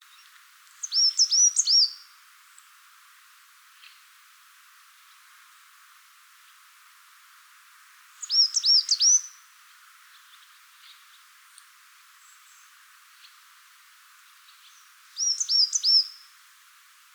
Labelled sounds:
Coal Tit (Periparus ater)
- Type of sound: song
- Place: Lage Vuursche, Baarn, Utrecht, Netherlands
- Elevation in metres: 20
- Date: 2016-08-16 16:11